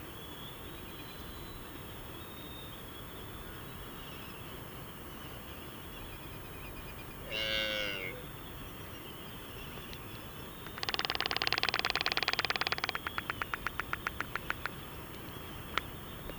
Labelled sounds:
Black-footed Albatross (Phoebastria nigripes)